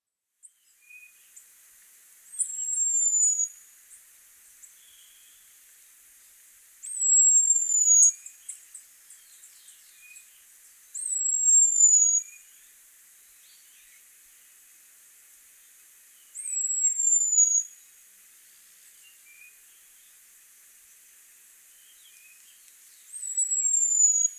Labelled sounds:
Maroon-belted Chat-Tyrant (Ochthoeca thoracica)
- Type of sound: call
- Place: Apaya-Andamarca road, Junín, Peru
- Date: 2008-08-05 12:00
- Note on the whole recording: ID certainty 100%. (Archiv. tape 537 side A track 120 seq. A)